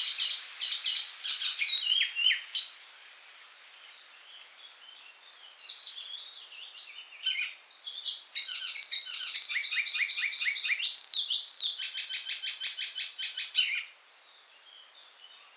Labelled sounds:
Icterine Warbler (Hippolais icterina)